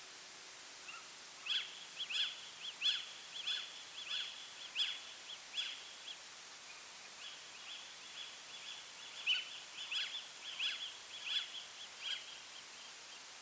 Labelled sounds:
Little Owl (Athene noctua)
- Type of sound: call
- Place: Arrondissement de Villefranche-sur-Saône (near Le Perréon), Rhône, Auvergne-Rhône-Alpes, France
- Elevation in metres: 300
- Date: 2021-10-27 01:30